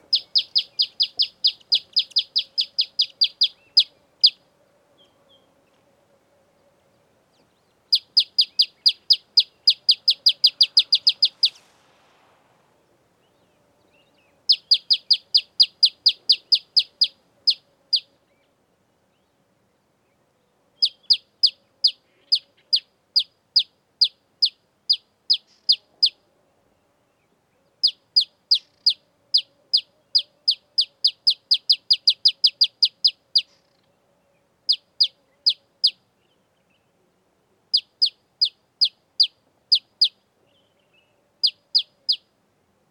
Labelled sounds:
Malachite Sunbird (Nectarinia famosa)
- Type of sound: song
- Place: Makana Local Municipality (near KwaNdwanyana), Western District, Eastern Cape, South Africa
- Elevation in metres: 110
- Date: 2021-07-28 11:30